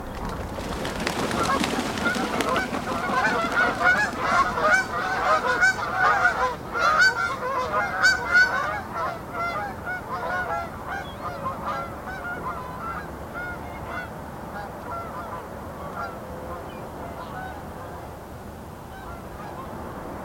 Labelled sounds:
Canada Goose (Branta canadensis)
- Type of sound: flight call
- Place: Hawk Rise Sanctuary (near Linden), Union County, New Jersey, United States
- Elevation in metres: 0
- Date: 2020-01-04 08:00
- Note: Flock taking flight